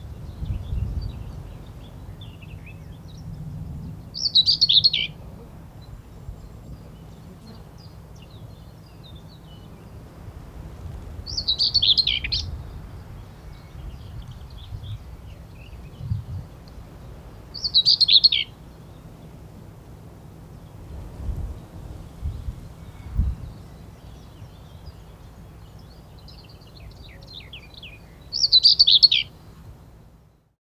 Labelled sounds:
Common Whitethroat (Curruca communis)
- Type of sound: song